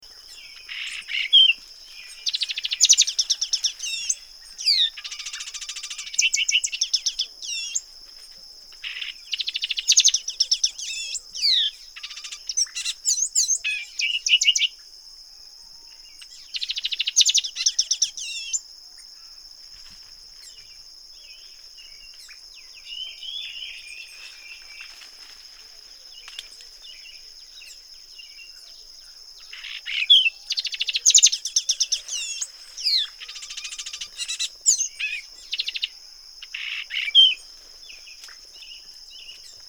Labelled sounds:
Black-and-white Seedeater (Sporophila luctuosa)
- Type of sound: song
- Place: Wildsumaco, 5km NW Guagua Sumaco, Napo, Ecuador
- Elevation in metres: 1300
- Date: 2011-01-27 17:20
- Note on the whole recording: natural vocalization; song from a male bird in alternate plumage that was part of a large (30+) monotypic flock